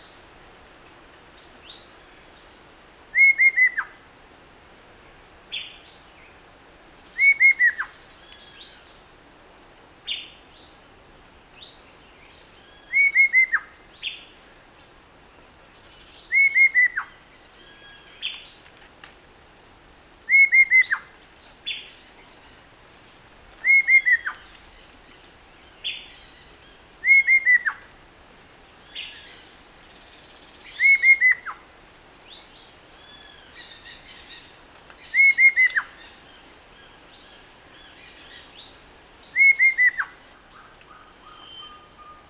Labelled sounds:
Masked Antpitta (Hylopezus auricularis)
- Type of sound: call